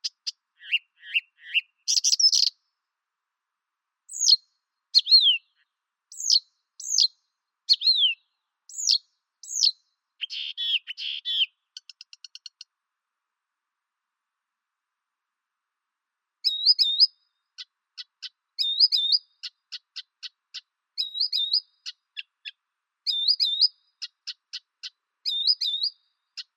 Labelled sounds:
Blyth's Reed Warbler (Acrocephalus dumetorum)
- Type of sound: song